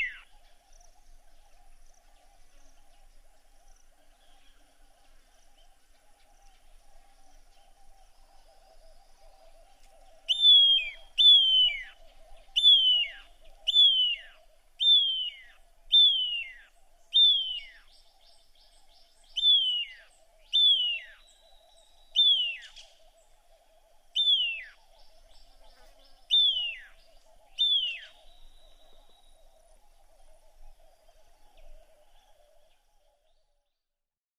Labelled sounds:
Forbes's Plover (Charadrius forbesi)
- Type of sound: call